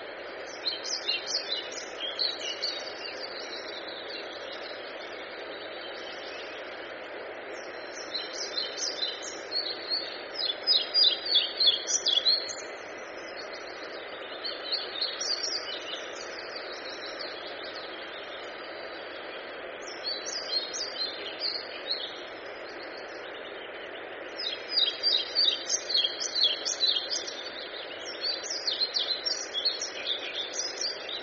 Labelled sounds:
European Pied Flycatcher (Ficedula hypoleuca)
- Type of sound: song